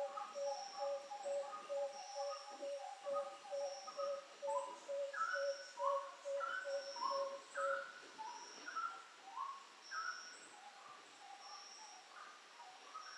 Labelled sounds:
Tawny-bellied Screech Owl (Megascops watsonii)
- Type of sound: song